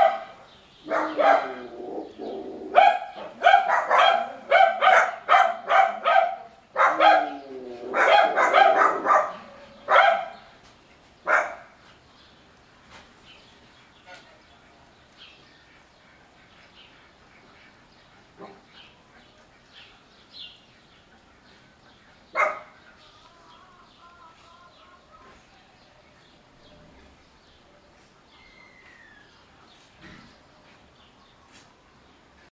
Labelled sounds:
Common Wood Pigeon (Columba palumbus)
- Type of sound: subsong